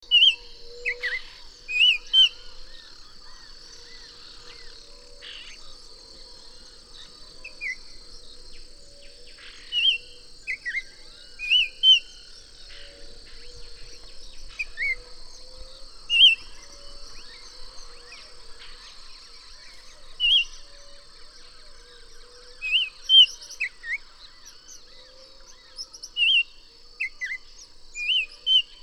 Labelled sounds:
Yellow Oriole (Icterus nigrogularis)
- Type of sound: song
- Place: Munoz, Apure, Venezuela
- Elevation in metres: 80
- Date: 2009-02-25 08:30